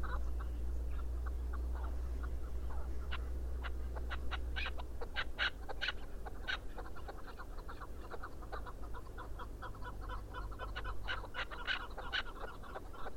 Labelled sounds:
Chukar Partridge (Alectoris chukar)